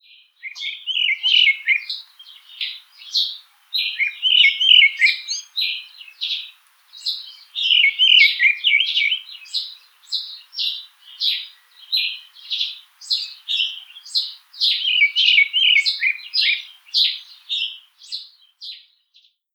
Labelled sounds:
Karoo Thrush (Turdus smithi)
- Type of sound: call
- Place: Klerksdorp, Southern DC, North West, South Africa
- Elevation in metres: 1300
- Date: 2019-08-19 06:00
- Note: They make this call during summer only. First time I have heard this for the start of this summer